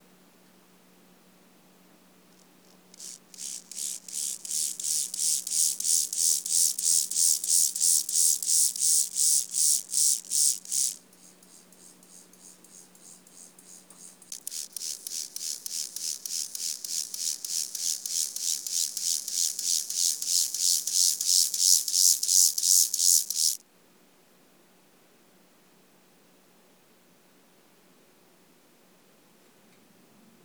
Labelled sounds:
Chorthippus mollis
- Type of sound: calling song
- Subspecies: mollis
- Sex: male
- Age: adult
- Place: Neuchâtel, Neuchâtel ville, Switzerland
- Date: 1992-11-09
- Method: studio recording